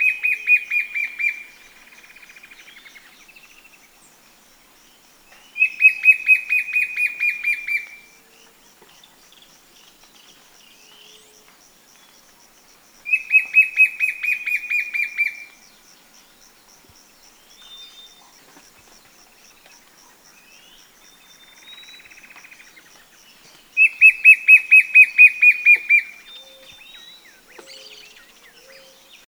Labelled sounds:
East Amazonian Fire-eye (Pyriglena leuconota)
- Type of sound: canto